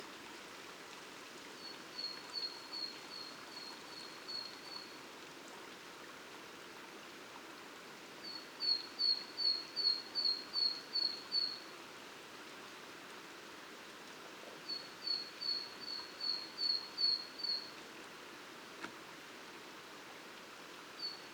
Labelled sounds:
Green-backed Tit (Parus monticolus)
- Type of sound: song
- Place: Nanheng, Taiwan
- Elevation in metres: 2700
- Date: 2021-02-24 13:00